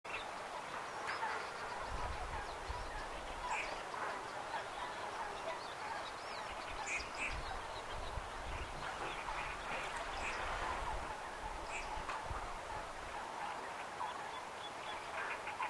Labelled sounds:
Red-crested Pochard (Netta rufina)
- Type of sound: call
- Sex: male
- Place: dehesa de abajo, puebla del río, sevilla, andalucía, Spain
- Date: 2015-05-17
- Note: En este lugar se realizan actividades de caza y ganadería a la par que es utilizado como lugar de esparcimiento por los autóptonos. Además es un espacio valioso para la fauna y allí se encuentra la mayor colonia de cigueña blanca sobre acebuche. El hábitat consta de un gran pinar, un bosque adehesado de acebuches, un erial y un sistema dulceacuícola compuesto por el arroyo Majaberraque y la laguna donde desemboca